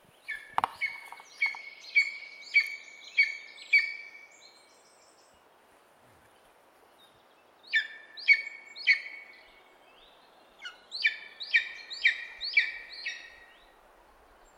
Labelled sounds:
Lesser Spotted Eagle (Clanga pomarina)
- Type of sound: call
- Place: Gmina Chociwel (near Chociwel), Powiat stargardzki, Zachodniopomorskie, Poland
- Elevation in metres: 70
- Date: 2020-05-29 11:00
- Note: Possibly male, close to the active nest